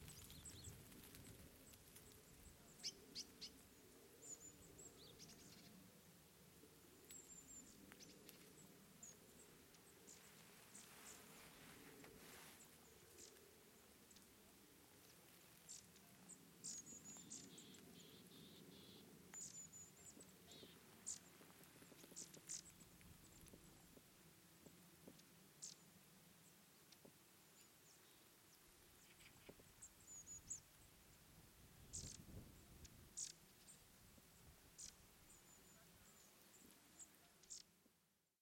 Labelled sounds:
Silver-throated Bushtit (Aegithalos glaucogularis)
- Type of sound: call